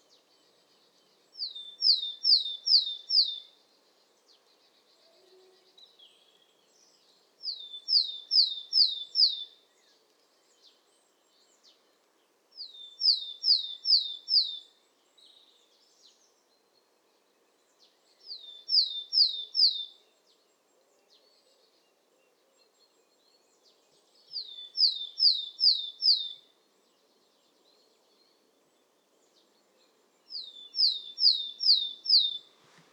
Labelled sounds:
Willow Tit (Poecile montanus)
- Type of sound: song